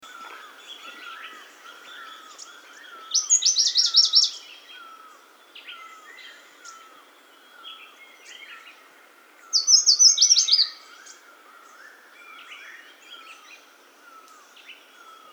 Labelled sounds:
Grey-cheeked Warbler (Phylloscopus poliogenys)
- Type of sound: song
- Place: Eaglenest Wildlife Sanctuary, Arunachal Pradesh, India
- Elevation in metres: 1500
- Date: 2013-04-26 16:11